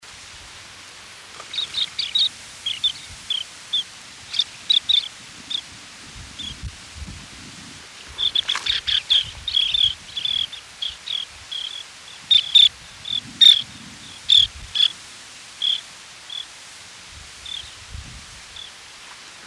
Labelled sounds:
Baird's Sandpiper (Calidris bairdii)
- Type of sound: call, call when flushed
- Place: Cotopaxi: Laguna de Limpiopungo, Ecuador
- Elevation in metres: 3880
- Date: 1993-10-23